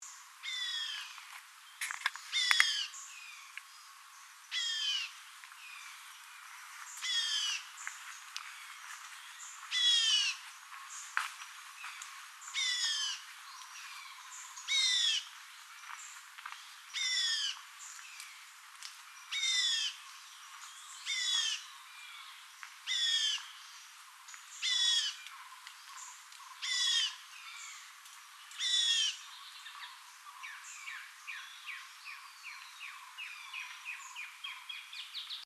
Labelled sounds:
Grey Catbird (Dumetella carolinensis)
- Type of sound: alarm call, call
- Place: Soplillar, Matanzas, Cuba
- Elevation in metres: 10
- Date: 2014-12-29 09:51
- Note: Identification kindly provided by Andy Mitchell (thank you!). Unseen bird quite low in trees and underbrush, fairly stationary